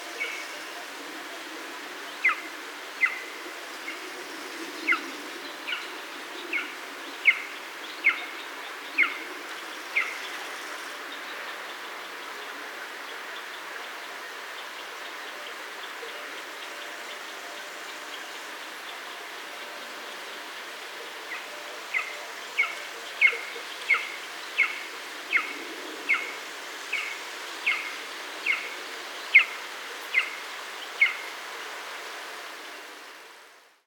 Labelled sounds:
Golden Eagle (Aquila chrysaetos)